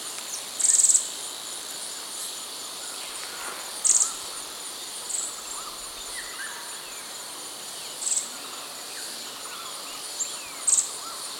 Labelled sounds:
Black-throated Bushtit (Aegithalos concinnus)
- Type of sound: call
- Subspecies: annamensis
- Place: Phường 4 (near Thành phố Đà Lạt), Thành phố Đà Lạt, Lâm Đồng, Vietnam
- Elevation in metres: 1400
- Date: 2018-03-27 14:50
- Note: Small flock in mixed pine-broadleaf forest near Suoi Tia